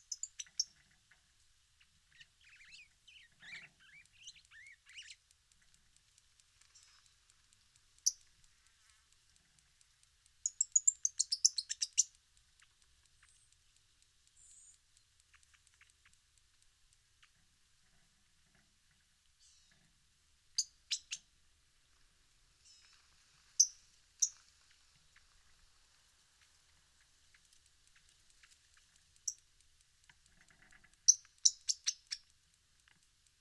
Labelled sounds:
Pyrrhuloxia (Cardinalis sinuatus)
- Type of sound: song